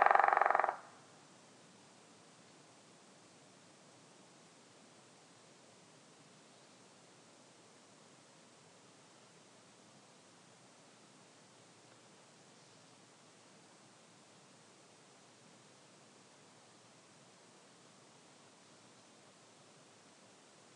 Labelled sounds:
White-backed Woodpecker (Dendrocopos leucotos)
- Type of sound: drumming